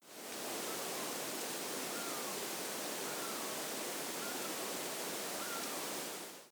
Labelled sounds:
Great Spotted Cuckoo (Clamator glandarius)
- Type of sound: nocturnal flight call
- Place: Sainte-Colombe-sur-Guette, Aude, Occitanie, France
- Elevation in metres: 1400
- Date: 2021-02-20 23:25
- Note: Probably same bird as XC628023. High-pass filtered (750Hz, 6dB). m10 + internal mics